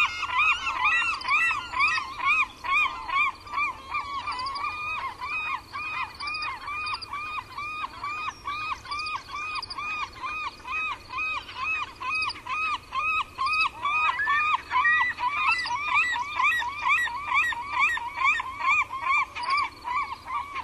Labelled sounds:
Glaucous-winged Gull (Larus glaucescens)
- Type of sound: call